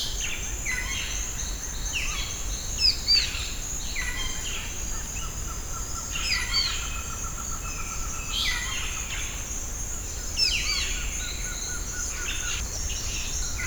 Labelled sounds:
White-flanked Antwren (Myrmotherula axillaris)
- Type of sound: song